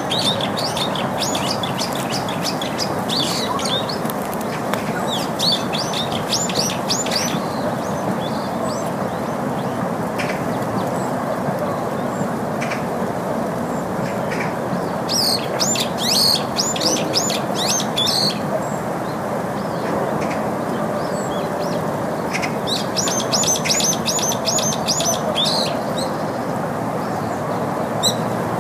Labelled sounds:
Brown-eared Bulbul (Hypsipetes amaurotis)
- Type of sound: song